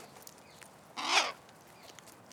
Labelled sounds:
Carrion Crow (Corvus corone)
- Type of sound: call
- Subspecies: corone
- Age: juvenile
- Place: Botanical school, Jardin des Plantes, Paris, Île-de-France, France
- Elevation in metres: 40
- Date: 2019-11-21 18:00
- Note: 1cy crow being pounced on by another crow whilst the roost is foraging. Distance: <3m Equipment: Tascam DR-100MKIII + Sennheiser ME66/K6 + Rycote Super Softie Edits: none